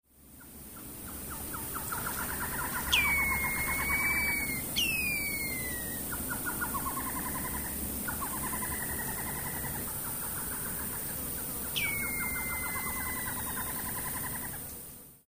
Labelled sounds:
Flammulated Flycatcher (Ramphotrigon flammulatum)
- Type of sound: song
- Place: Puerta de Caleras, Tecomán Municipality, Colima, Mexico
- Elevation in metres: 420
- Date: 2022-04-20 14:37